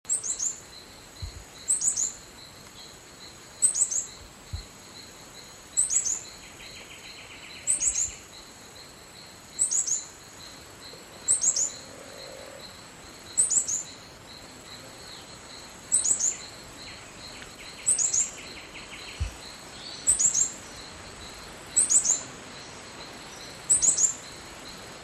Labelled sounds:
Bicolored Conebill (Conirostrum bicolor)
- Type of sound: song
- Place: Padre Island, near Cumaceba Lodge, Peru
- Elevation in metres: 100
- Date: 2006-01-19
- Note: short three-note song